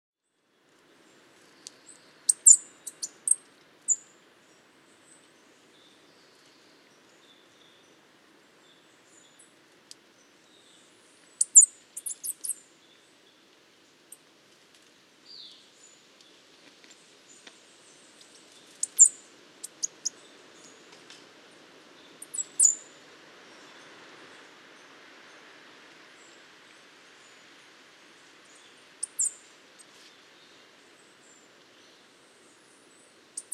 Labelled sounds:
Black-cheeked Warbler (Basileuterus melanogenys)
- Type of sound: call
- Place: Sendero los Quetzales (Cerro Punta side), Panama
- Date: 2015-03-02 9:00